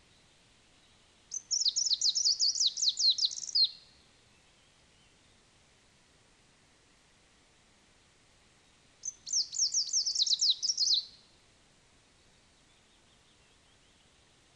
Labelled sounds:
Greenish Warbler (Phylloscopus trochiloides)
- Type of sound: song